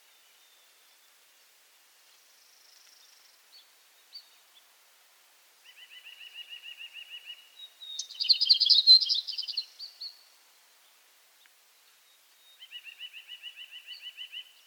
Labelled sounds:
Black-throated Grey Warbler (Setophaga nigrescens)
- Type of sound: song